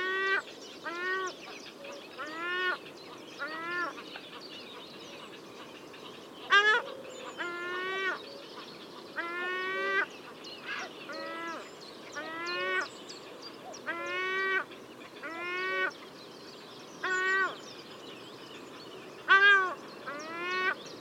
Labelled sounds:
Lesser Black-backed Gull (Larus fuscus)
- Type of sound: call